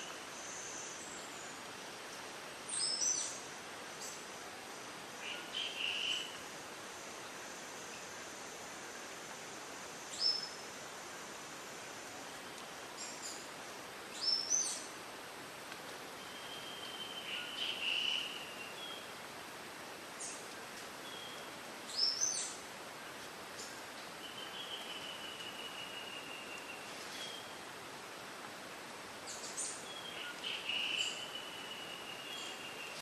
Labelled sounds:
Bronze-green Euphonia (Euphonia mesochrysa)
- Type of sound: song